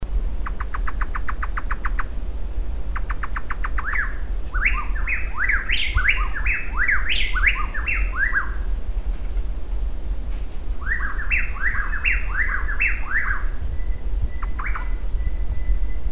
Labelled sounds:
Plain-tailed Wren (Pheugopedius euophrys)
- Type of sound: song
- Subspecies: atriceps
- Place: Zamora-Chinchipe: Reserva Tapichalaca, Ecuador
- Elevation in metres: 2640
- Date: 2023-11-01 07:11
- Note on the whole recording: Humid forest. Two groups countersinging